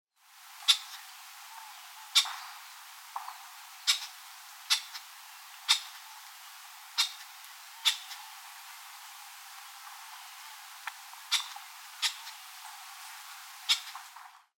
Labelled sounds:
Velasquez's Woodpecker (Melanerpes santacruzi)
- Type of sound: call
- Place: Santa Elena, Usulutan, El Salvador
- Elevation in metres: 170
- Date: 2013-01-01